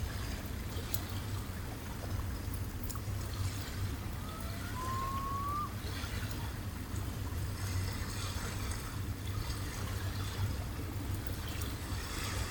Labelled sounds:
Common Loon (Gavia immer)
- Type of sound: call
- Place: Cobh, Cork, County Cork, Ireland
- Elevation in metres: 0
- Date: 2021-01-23 07:30